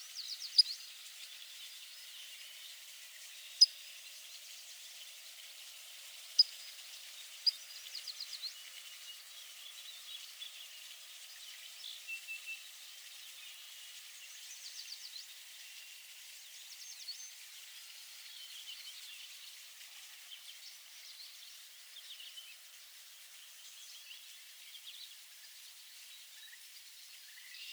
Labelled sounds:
Solitary Sandpiper (Tringa solitaria)
- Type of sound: call